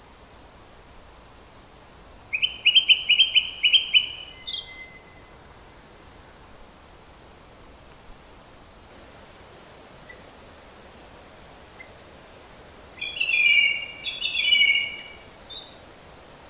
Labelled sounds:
Song Thrush (Turdus philomelos)
- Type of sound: song